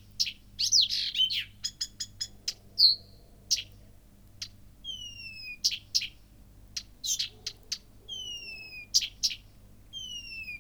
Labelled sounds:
Blyth's Reed Warbler (Acrocephalus dumetorum)